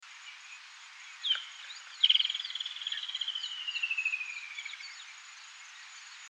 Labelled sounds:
Woodland Kingfisher (Halcyon senegalensis)
- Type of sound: song
- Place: Kruger NP, South Africa
- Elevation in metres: 280
- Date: 2019-01-03 06:27